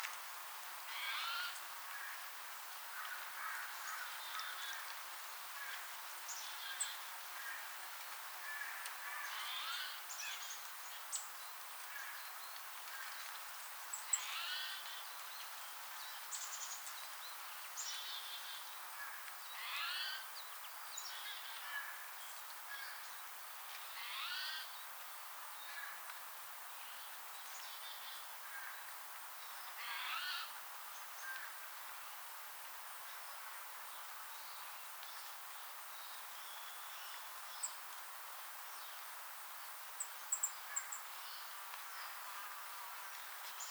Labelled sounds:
Spotted Towhee (Pipilo maculatus)
- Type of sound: call
- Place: Sauvie Island, The Narrows, Columbia County, Oregon, United States
- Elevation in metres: 0
- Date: 2021-09-05 13:05